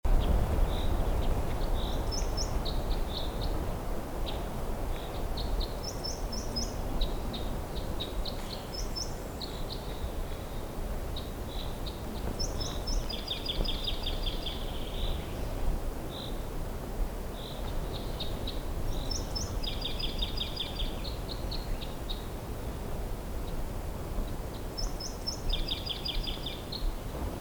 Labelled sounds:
Red Crossbill (Loxia curvirostra)
- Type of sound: song
- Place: Rastatt (near Forbach), Karlsruhe, Baden-Württemberg, Germany
- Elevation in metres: 950
- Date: 2022-05-28 12:27